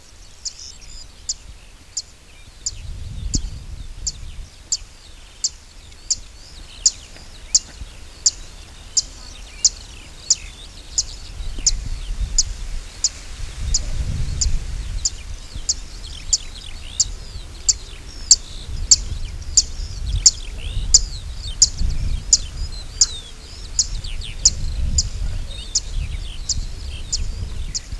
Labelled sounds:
Zitting Cisticola (Cisticola juncidis)
- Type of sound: song
- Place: Diaccia Botrona marsh, Castiglione della Pescaia, Italy
- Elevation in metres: 0
- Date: 2003-05-14 12:00